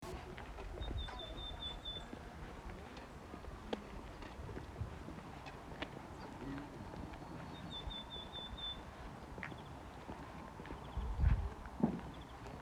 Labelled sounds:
Willow Tit (Poecile montanus)
- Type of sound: song
- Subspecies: montanus
- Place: Camping Morteratsch (near Pontresina), Maloja, Graubünden, Switzerland
- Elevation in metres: 1900
- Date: 2022-07-15 16:30